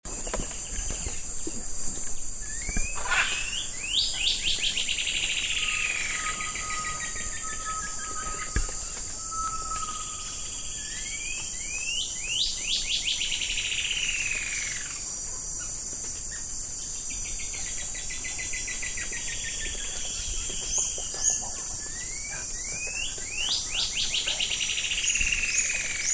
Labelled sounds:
Cinereous Antshrike (Thamnomanes caesius)
- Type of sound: song
- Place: Orellana, Ecuador
- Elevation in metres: 240
- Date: 2012-12-19 16:00